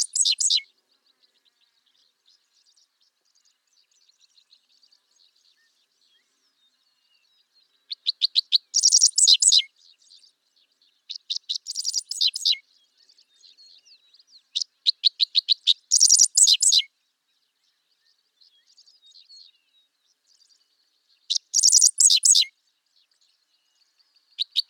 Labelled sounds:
Dickcissel (Spiza americana)
- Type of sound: song